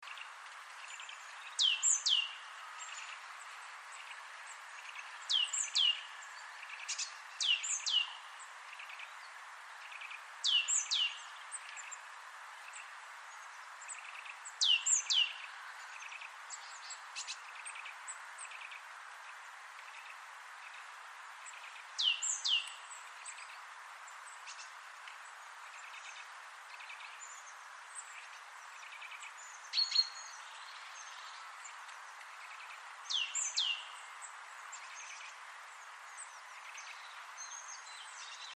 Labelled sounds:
Great Tit (Parus major)
- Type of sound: alarm call, call
- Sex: male
- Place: Königstuhl Heidelberg, Germany
- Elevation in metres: 300
- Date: 2016-12-08 07:00